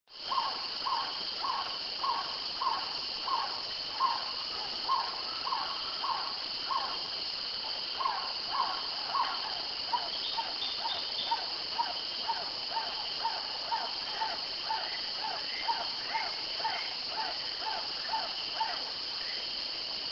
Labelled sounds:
Black-tailed Trogon (Trogon melanurus)
- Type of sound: song
- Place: ESEC Serra das Araras, Porto Estrela/MT, Brazil
- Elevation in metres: 221
- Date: 2008-11-15 07:12
- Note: Riparian forest. Not seen